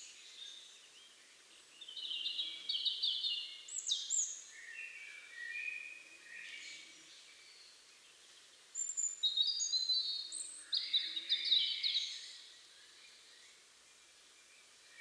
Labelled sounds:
European Robin (Erithacus rubecula)
- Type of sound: song